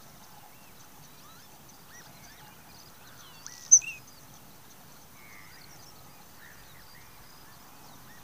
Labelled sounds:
Eurasian Teal (Anas crecca)
- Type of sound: call
- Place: Coddstown, Wexford, County Wexford, Ireland
- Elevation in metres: 0
- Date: 2022-04-21 03:00